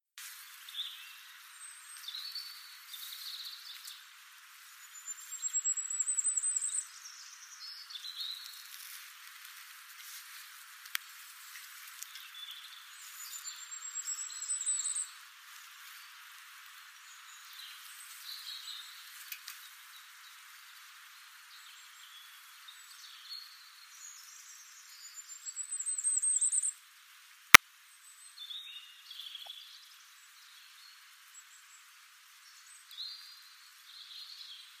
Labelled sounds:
Common Firecrest (Regulus ignicapilla)
- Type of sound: call, song
- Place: Mittelsachsen (near Freiberg), Chemnitz, Sachsen, Germany
- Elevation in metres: 460
- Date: 2020-04-15 17:00
- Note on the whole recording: The firecrest sat on an elder bush at a height of about 2 metres, jumping back and forth between branches while singing. The bush was located right on a path with a clearing nearby, surrounded by spruces and oak trees in the municipal woods of Freiberg, Saxony